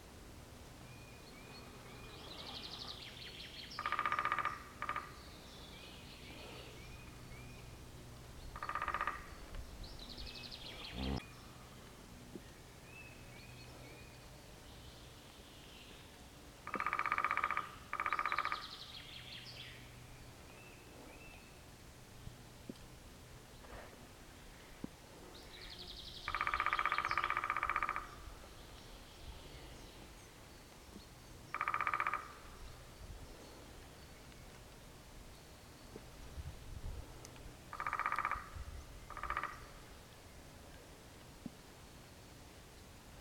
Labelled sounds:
Lesser Spotted Woodpecker (Dryobates minor)
- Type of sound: drumming